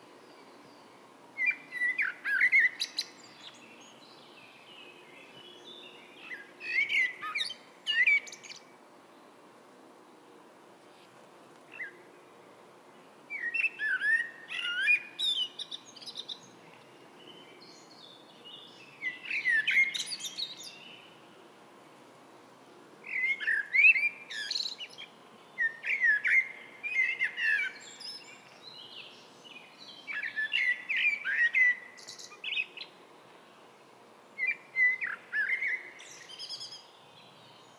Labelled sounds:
Common Blackbird (Turdus merula)
- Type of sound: song